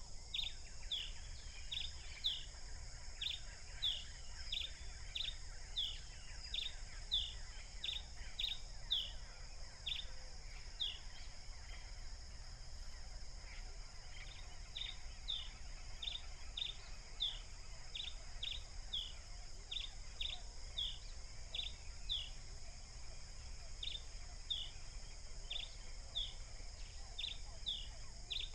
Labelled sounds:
Red-shouldered Tanager (Tachyphonus phoenicius)
- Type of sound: song